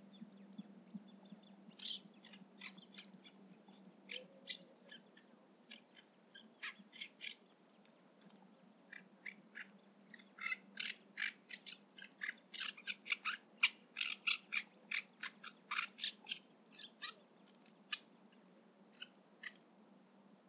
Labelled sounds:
Great Reed Warbler (Acrocephalus arundinaceus)